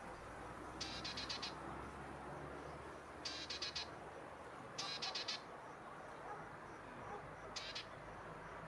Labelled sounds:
Desert Whitethroat (Curruca minula)
- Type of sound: call
- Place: Minab, Hormozgan Province, Iran
- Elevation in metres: 30
- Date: 2019-02-06 08:00